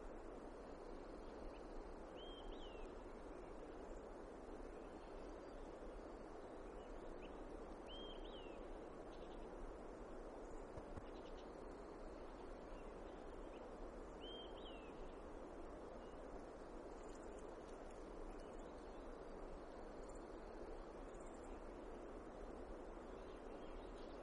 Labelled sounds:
Olive-sided Flycatcher (Contopus cooperi)
- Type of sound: song